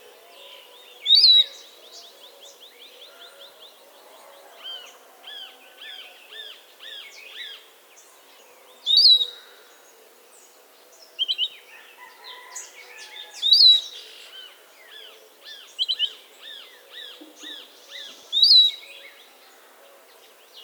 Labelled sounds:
Piratic Flycatcher (Legatus leucophaius)
- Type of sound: call, song
- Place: Mana Dulce, Cundinamarca, Colombia
- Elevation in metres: 380
- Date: 2020-06-22 07:00